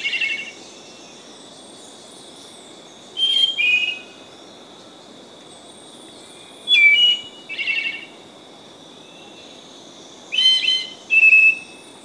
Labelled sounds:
Speckled Nightingale-Thrush (Catharus maculatus)